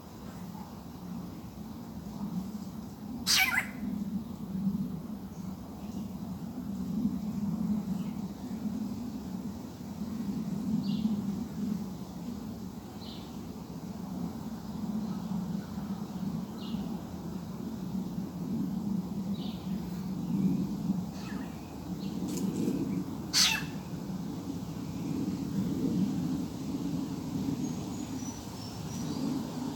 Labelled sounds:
Green Oriole (Oriolus flavocinctus)
- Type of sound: call